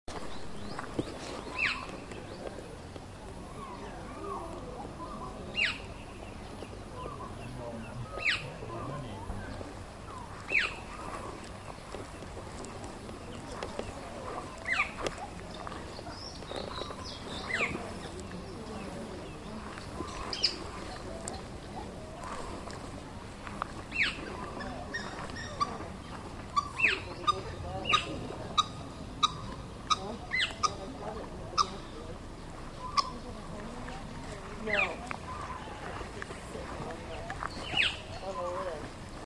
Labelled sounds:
Australasian Figbird (Sphecotheres vieilloti)
- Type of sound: call
- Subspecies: salvadorii
- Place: Pacific Adventist University campus, nr Port Moresby, Papua New Guinea
- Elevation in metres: 40
- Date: 2013-10-10 16:00
- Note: This race is quite distinct, having a greyish chest in the males quite unlike the yellow breasted birds in nearby FNQ and more like the southern nominate birds. These are the usual feeding and contact calls